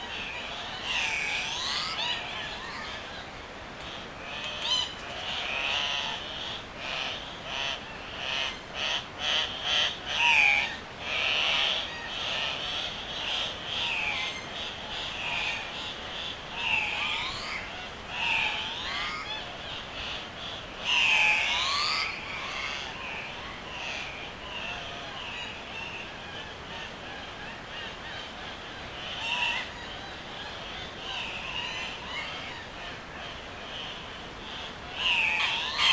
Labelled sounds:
Andean Cock-of-the-rock (Rupicola peruvianus)
- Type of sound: call